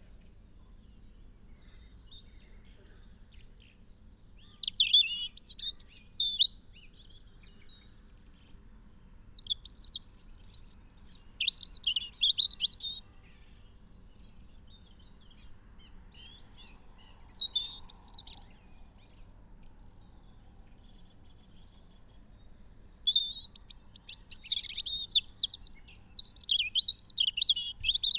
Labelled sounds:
European Robin (Erithacus rubecula)
- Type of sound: song